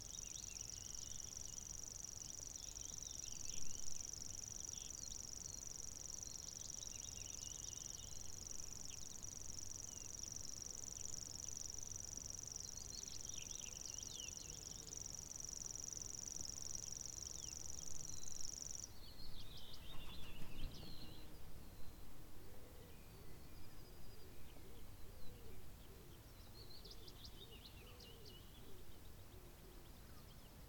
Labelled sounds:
Common Grasshopper Warbler (Locustella naevia)
- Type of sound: song